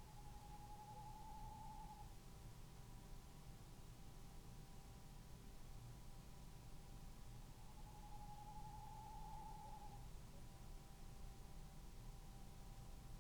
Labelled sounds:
Tawny Owl (Strix aluco)